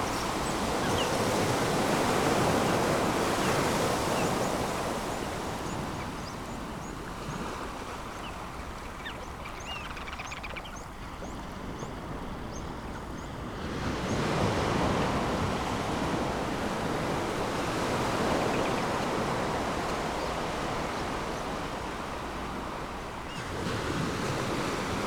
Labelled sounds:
Ruddy Turnstone (Arenaria interpres)
- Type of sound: call